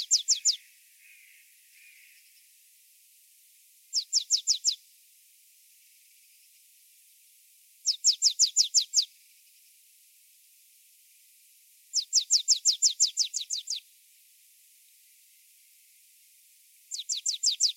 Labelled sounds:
Marsh Tit (Poecile palustris)
- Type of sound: song